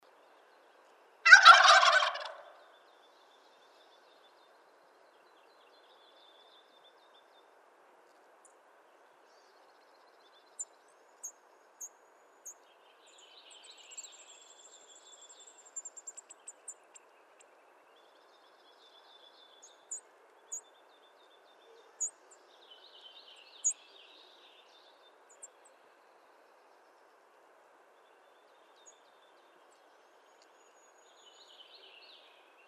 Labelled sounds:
Wild Turkey (Meleagris gallopavo)
- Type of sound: call
- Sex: male
- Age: adult
- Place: Wheeler Peak CG, Great Basin NP, Nevada, United States
- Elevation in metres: 3000
- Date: 2018-06-08 06:46
- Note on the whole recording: four males in a meadow, two with tails up toward the end, no females in sight; Floyd et al Nevada Bird Atlas state that not native in the State; vocalizations widely spaced, up to two minutes apart